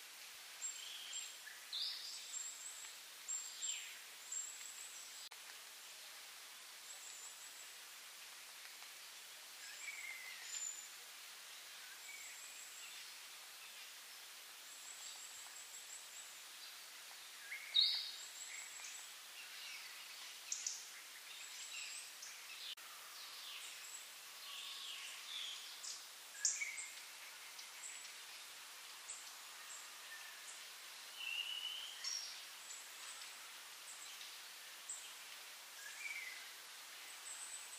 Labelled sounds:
Common Firecrest (Regulus ignicapilla)